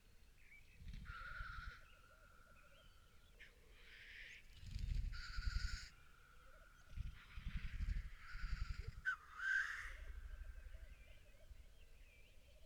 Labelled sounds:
Black Grouse (Lyrurus tetrix)